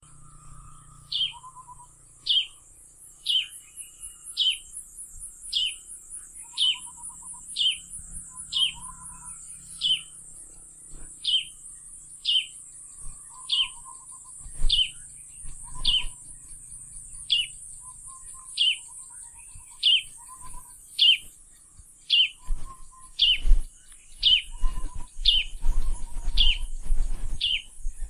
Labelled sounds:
Hill Prinia (Prinia superciliaris)
- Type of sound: call
- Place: Doi Pha Hom Pok National Park (near Mae Ai), Mae Ai District, Chiang Mai, Thailand
- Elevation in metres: 1500
- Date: 2013-02-08 11:00